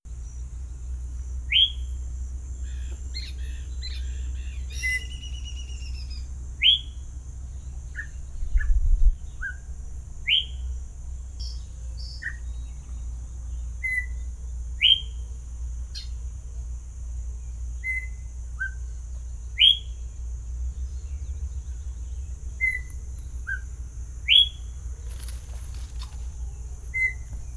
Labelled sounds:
Black-striped Sparrow (Arremonops conirostris)
- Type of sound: song
- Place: Ammo Ponds near Pipeline Road, Gamboa, Panama
- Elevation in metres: 70
- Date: 2017-12-12 06:57
- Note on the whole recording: Singing while foraging about 4 m from me